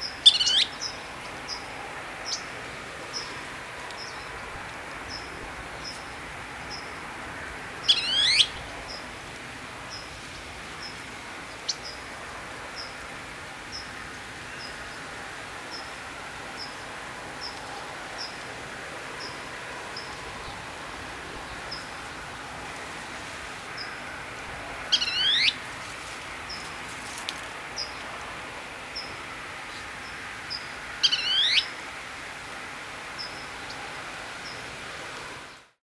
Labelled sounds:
Thick-billed Kingbird (Tyrannus crassirostris)
- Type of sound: call